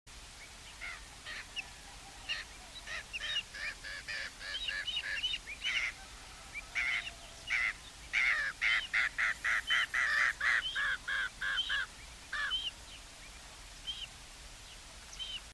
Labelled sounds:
Slender-billed Gull (Chroicocephalus genei)
- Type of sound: begging call, call
- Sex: female, male
- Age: juvenile
- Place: salinas de bonanza, sanlúcar de barrameda, cádiz, andalucía, Spain
- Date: 2016-08-07